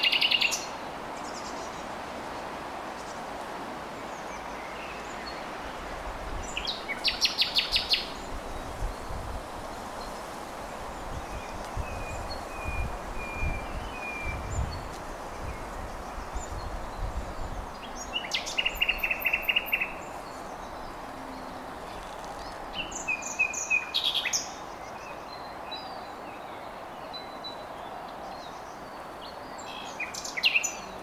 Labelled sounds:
Common Nightingale (Luscinia megarhynchos)
- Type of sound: song